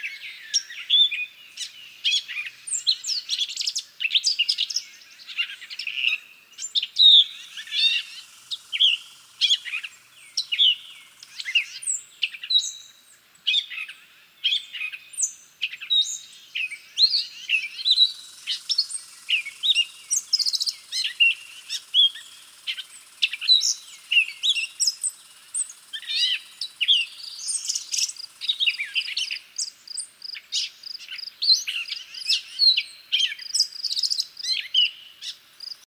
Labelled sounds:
Grey Catbird (Dumetella carolinensis)